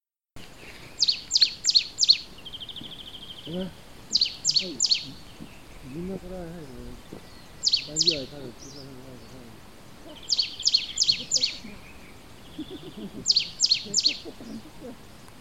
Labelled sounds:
Rufescent Prinia (Prinia rufescens)
- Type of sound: song
- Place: San Ju, Doi Lang, Fang, Chiangmai, Thailand
- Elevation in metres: 1700
- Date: 2021-02-05 09:30